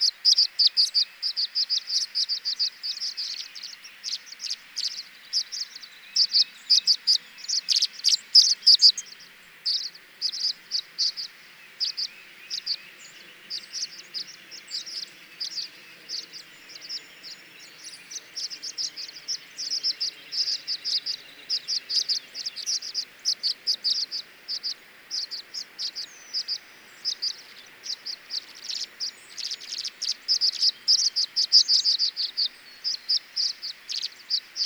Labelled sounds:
Tree Swallow (Tachycineta bicolor)
- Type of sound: song